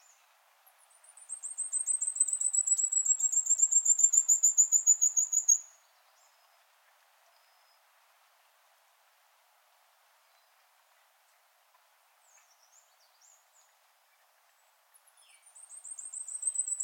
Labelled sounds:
Indigo Flowerpiercer (Diglossa indigotica)
- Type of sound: song